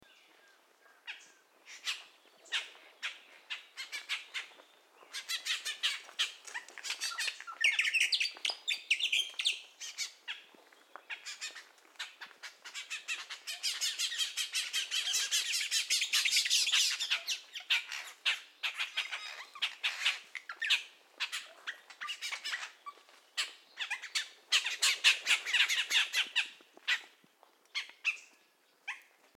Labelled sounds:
Colombian Mountain Grackle (Macroagelaius subalaris)
- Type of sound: call
- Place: Soata (Reserva de Aves para Amazilia castaneiventris y Macroagelaius), Colombia
- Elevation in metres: 2600
- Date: 2008-02-19 06:35
- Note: A family group of this endangered species; variety of calls